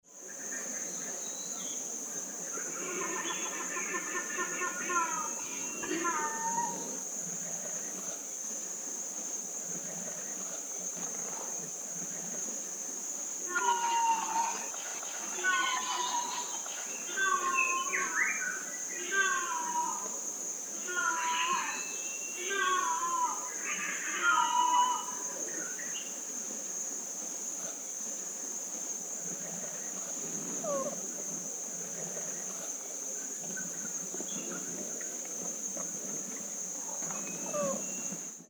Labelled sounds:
Black-casqued Hornbill (Ceratogymna atrata)
- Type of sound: call
- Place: Sempaya, Semuliki National Park, Bundibugyo, Western Region, Uganda
- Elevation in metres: 700
- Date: 2015-03-08 09:33
- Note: See XC284894. Habitat: secondary evergreen forest